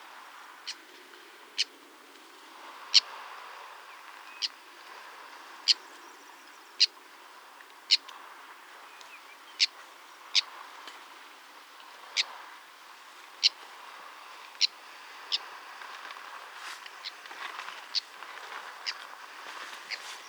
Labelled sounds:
Marmora's Warbler (Curruca sarda)
- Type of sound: alarm call
- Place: Rogliano, Haute-Corse, Corse, France
- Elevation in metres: 0
- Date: 2019-04-13 07:00